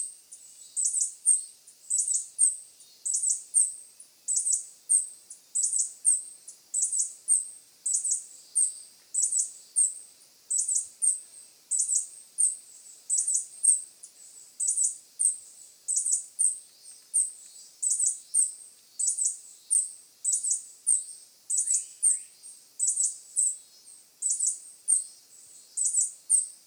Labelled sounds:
Great-billed Hermit (Phaethornis malaris)
- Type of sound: song